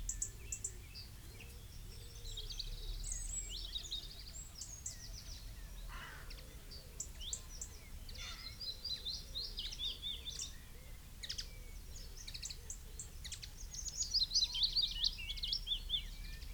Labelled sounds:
Willow Warbler (Phylloscopus trochilus)